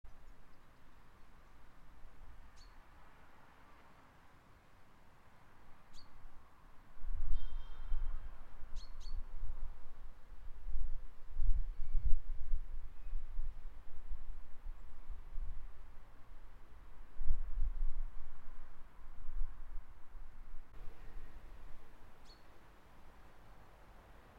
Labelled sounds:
Common Chaffinch (Fringilla coelebs)
- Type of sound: call
- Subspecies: coelebs
- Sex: male
- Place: Fiume Entella, Lavagna (GE), Italy
- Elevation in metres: 10
- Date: 2016-12-25 10:00
- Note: Male calling from a tree